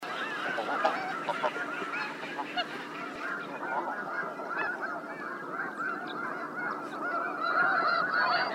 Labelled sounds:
Snow Goose (Anser caerulescens)
- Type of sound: call
- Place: Sonny Bono Salton Sea NWR--Unit 1, Imperial County, California, United States
- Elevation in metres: -70
- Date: 2019-02-06 07:13
- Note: low, quiet growling calls from a flock of eight Snow Geese approaching the main flock